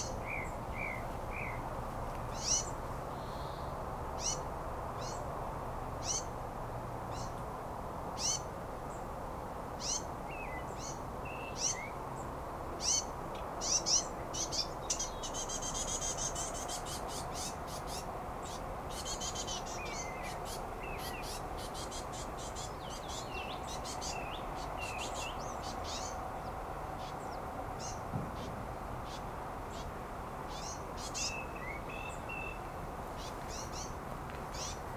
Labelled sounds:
Lesser Whitethroat (Curruca curruca)